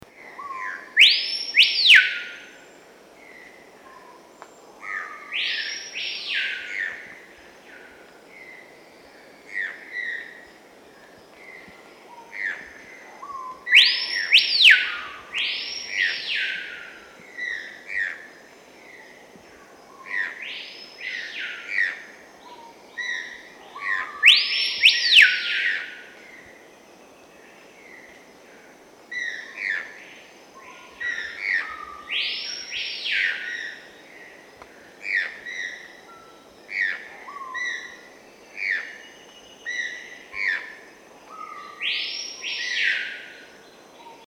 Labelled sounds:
Screaming Piha (Lipaugus vociferans)
- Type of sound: song
- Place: Novo Progresso, State of Pará, Brazil
- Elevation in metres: 260
- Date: 2019-06-18 06:30